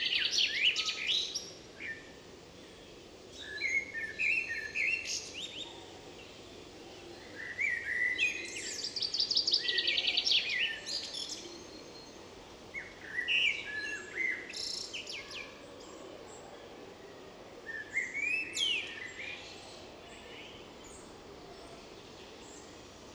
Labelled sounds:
Common Blackbird (Turdus merula)
- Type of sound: song